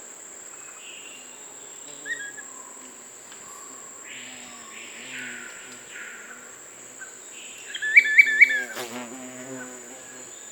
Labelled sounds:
Bright-rumped Attila (Attila spadiceus)
- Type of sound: two different calls